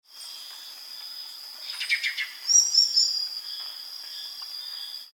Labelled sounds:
Ochre-breasted Tanager (Chlorothraupis stolzmanni)
- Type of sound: call, flight call
- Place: Reserva Las Tangaras, Mindo, Pichincha, Ecuador
- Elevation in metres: 1400
- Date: 2013-12-15 17:30